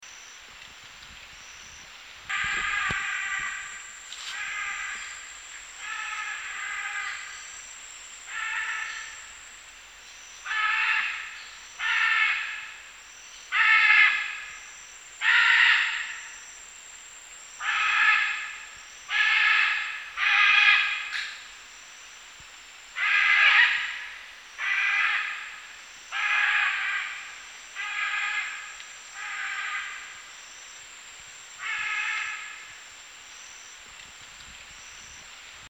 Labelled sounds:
Red-and-green Macaw (Ara chloropterus)
- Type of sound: call
- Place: PN Virua, Roraima, Brazil
- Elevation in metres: 60
- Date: 2022-01-08 09:54